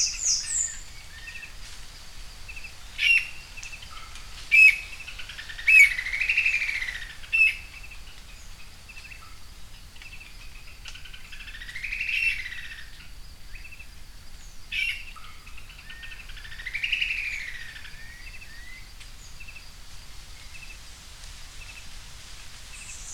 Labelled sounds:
Great Xenops (Megaxenops parnaguae)